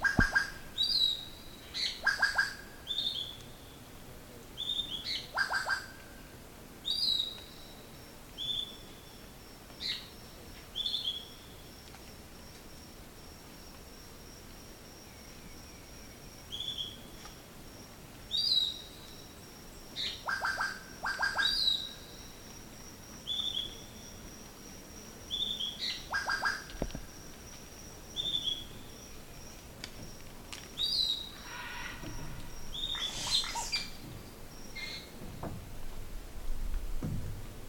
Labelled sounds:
Yellow-rumped Cacique (Cacicus cela)